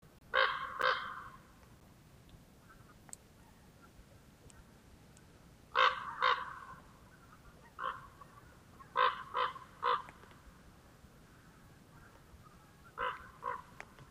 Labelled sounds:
Northern Raven (Corvus corax)
- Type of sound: call
- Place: Dahme-Spreewald (near Heidesee), Brandenburg, Germany
- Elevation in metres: 50
- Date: 2015-02-11 08:30